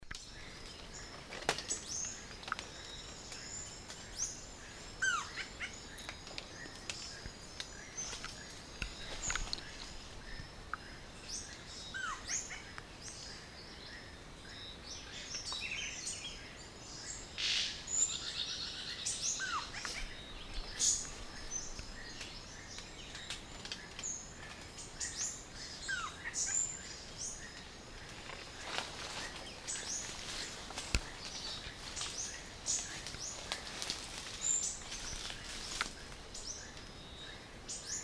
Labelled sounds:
Chestnut-colored Woodpecker (Celeus castaneus)
- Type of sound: call
- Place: Parque Nacional Patuca, Las Marías Abajo forest patch, Olancho, Honduras
- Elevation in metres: 340
- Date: 2014-04-17 05:30
- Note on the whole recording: Three-note call (typical "kow" followed by two quick grunts). In tropical rainforest. A Smoky-brown Woodpecker calls at 0:18 in the background